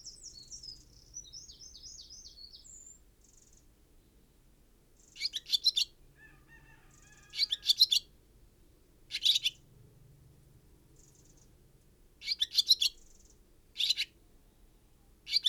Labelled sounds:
Barn Swallow (Hirundo rustica)
- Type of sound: song